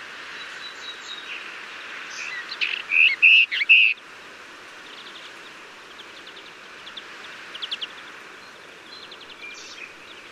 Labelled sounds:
Western Orphean Warbler (Curruca hortensis)
- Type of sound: song